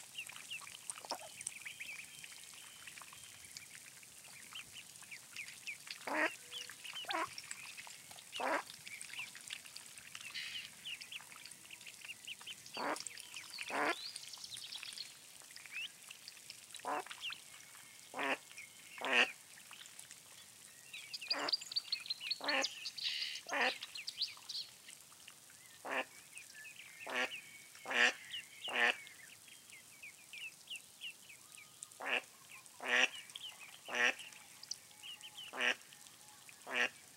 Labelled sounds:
Mallard (Anas platyrhynchos)
- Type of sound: call